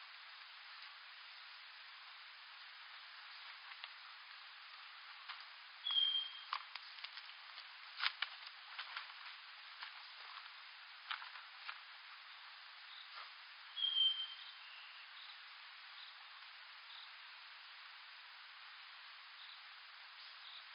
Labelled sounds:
Southern Nightingale-Wren (Microcerculus marginatus)